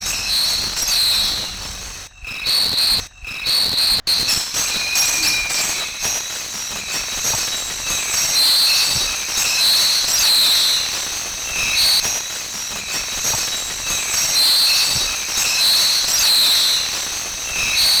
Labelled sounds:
Red-fronted Lorikeet (Hypocharmosyna rubronotata)
- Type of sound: call, flight call
- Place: Madang Province, Brahmin area, Kausi, Papua New Guinea
- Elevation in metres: 190
- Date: 2012-08-08 09:30